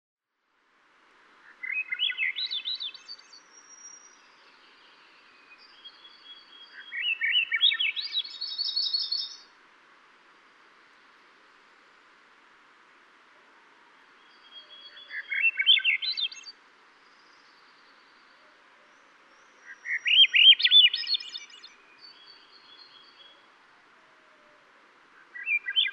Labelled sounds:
Swainson's Thrush (Catharus ustulatus)
- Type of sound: song
- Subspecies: incanus
- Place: Healy, Denali, Alaska, United States
- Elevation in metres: 420
- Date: 2016-06-07 06:30